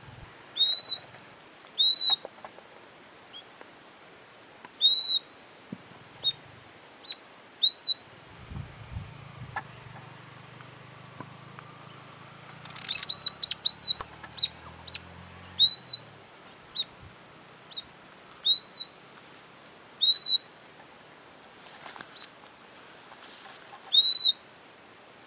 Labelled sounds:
Southern Beardless Tyrannulet (Camptostoma obsoletum)
- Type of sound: song